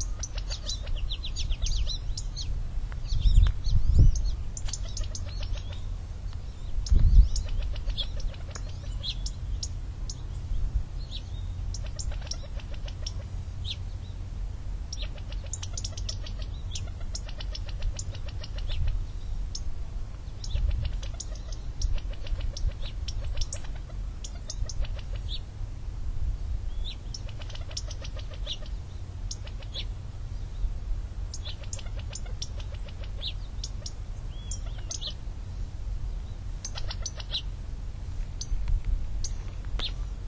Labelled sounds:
California Quail (Callipepla californica)
- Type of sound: call